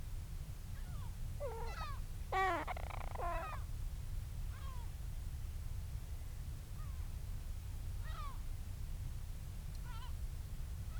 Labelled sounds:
European Storm Petrel (Hydrobates pelagicus)
- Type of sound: call, song
- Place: Marloes and St. Brides, Pembrokeshire, Wales, United Kingdom
- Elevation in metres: 30
- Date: 2016-05-16 22:20
- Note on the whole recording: Storm petrel calls ... not filtered ... open lavaliers clipped to sandwich box on bag ... time edited from longer recording ... real time ... so lots of space between quiet purrings and calls